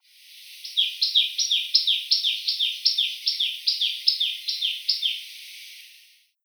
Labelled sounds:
Common Tailorbird (Orthotomus sutorius)
- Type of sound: call
- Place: Tambon Lam Pho, Amphoe Bang Bua Thong, Chang Wat Nonthaburi, Thailand
- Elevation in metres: 0
- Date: 2021-01-19 15:00